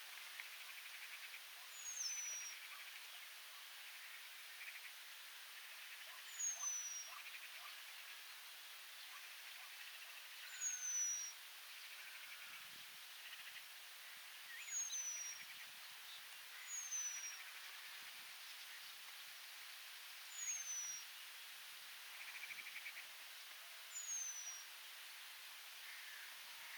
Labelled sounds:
Eurasian Penduline Tit (Remiz pendulinus)
- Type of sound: call